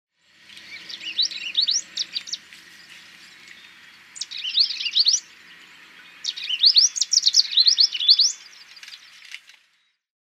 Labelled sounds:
White-bellied Canary (Crithagra dorsostriata)